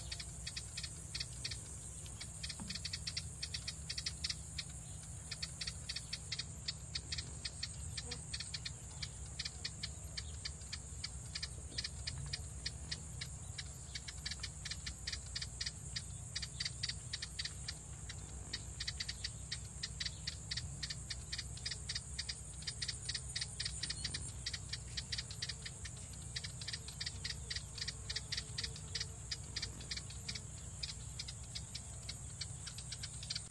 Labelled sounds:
Baikal Bush Warbler (Locustella davidi)
- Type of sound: call